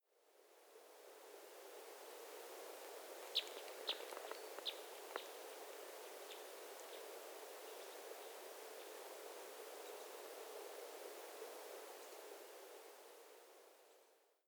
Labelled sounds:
Red Crossbill (Loxia curvirostra)
- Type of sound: flight call
- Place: Naturpark Stromberg-Heuchelberg, Baden-Württemberg, Germany
- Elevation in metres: 400
- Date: 2017-01-28 15:15
- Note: Type D. Calls in low flight over mixed forest